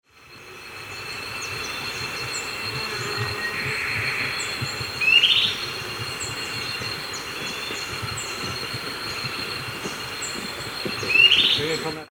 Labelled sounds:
Olive-chested Flycatcher (Myiophobus cryptoxanthus)
- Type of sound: call
- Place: Napo: 3 km NW Guagua Sumaco, Ecuador
- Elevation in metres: 1260
- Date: 1997-03-02 07:10